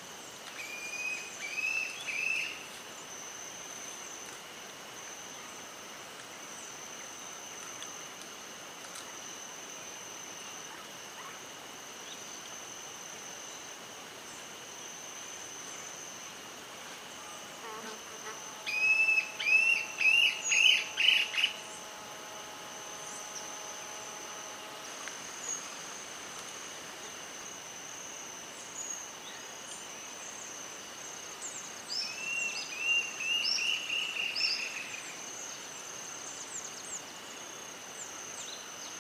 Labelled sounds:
Narrow-billed Woodcreeper (Lepidocolaptes angustirostris)
- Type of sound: song